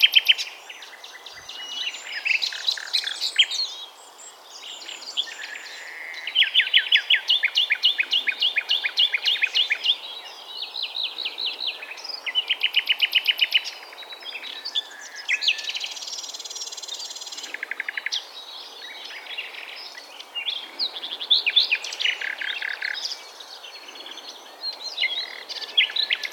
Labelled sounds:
Common Nightingale (Luscinia megarhynchos)
- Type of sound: song